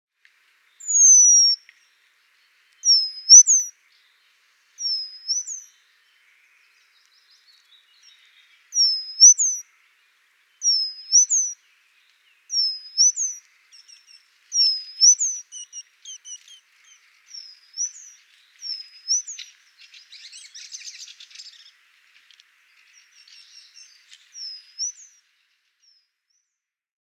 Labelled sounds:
Eurasian Penduline Tit (Remiz pendulinus)
- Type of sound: call, song
- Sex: female, male
- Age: adult
- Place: Gmina Nowy Targ (near Nowy Targ), Powiat nowotarski, Małopolskie, Poland
- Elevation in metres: 600
- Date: 2021-04-04 19:00